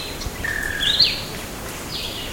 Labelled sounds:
Slaty-headed Tody-Flycatcher (Poecilotriccus sylvia)
- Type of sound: song
- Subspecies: griseolus
- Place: Arauquita, Arauca, Colombia
- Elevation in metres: 130
- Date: 2014-11-27 06:36